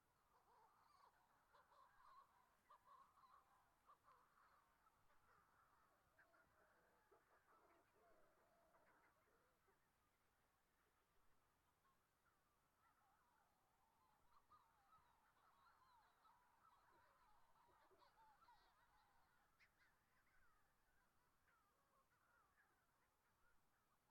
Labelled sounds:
Manx Shearwater (Puffinus puffinus)